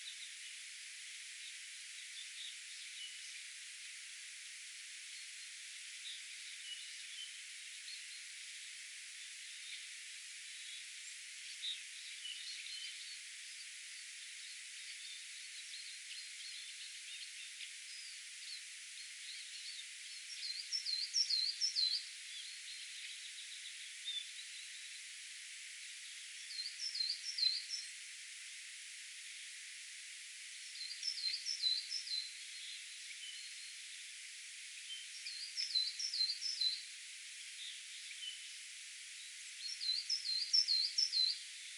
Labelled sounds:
Coal Tit (Periparus ater)
- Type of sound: song